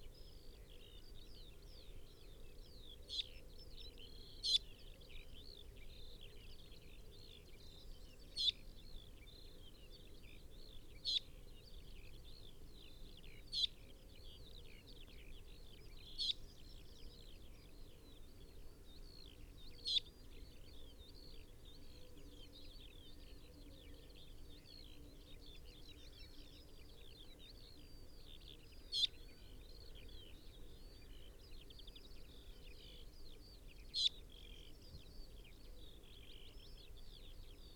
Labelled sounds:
Corn Bunting (Emberiza calandra)
- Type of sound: call